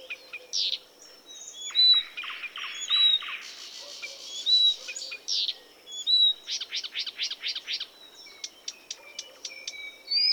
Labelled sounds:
Blyth's Reed Warbler (Acrocephalus dumetorum)